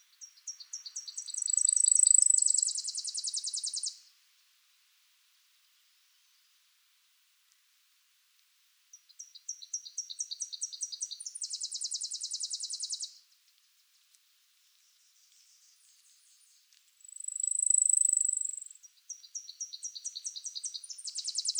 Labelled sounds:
Blackpoll Warbler (Setophaga striata)
- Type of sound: song